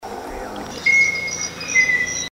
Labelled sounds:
Black-faced Antthrush (Formicarius analis)
- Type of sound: song
- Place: Carara National Park, Puntarenas Province, Costa Rica
- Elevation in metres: 20
- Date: 2014-01-19 09:30